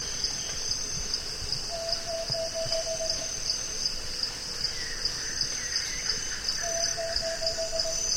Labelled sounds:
Yellow-spotted Barbet (Buccanodon duchaillui)
- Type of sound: song
- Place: Twifo, Central, Ghana
- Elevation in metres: 140
- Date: 2016-11-15 08:00